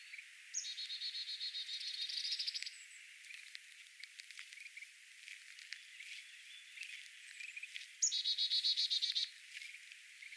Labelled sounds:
Carolina Chickadee (Poecile carolinensis)
- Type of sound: call
- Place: Maryland (near Berlin), Worcester County, Maryland, United States
- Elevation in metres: 0
- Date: 2022-04-21 07:00